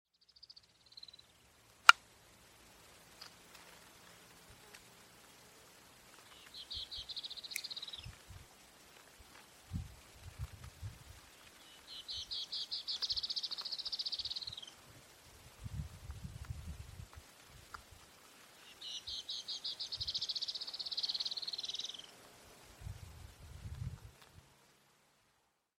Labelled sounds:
Many-striped Canastero (Asthenes flammulata)
- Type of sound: song
- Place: Parroquia Pilahuín (near Poguios), Cantón Ambato, Tungurahua, Ecuador
- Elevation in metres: 4100
- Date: 2022-11-05 11:30